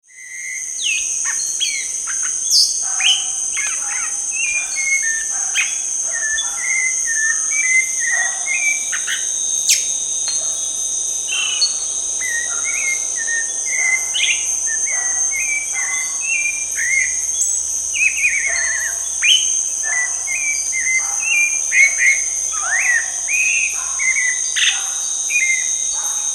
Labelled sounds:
Cocoa Thrush (Turdus fumigatus)
- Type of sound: song
- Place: La Carapa, Macouria, French Guiana
- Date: 2010-10-26